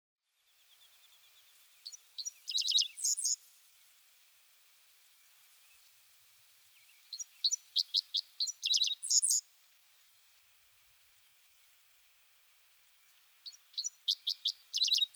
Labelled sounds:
Dickcissel (Spiza americana)
- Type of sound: song
- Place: Riverton, Fremont, Iowa, United States
- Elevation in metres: 280
- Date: 2013-05-21 15:25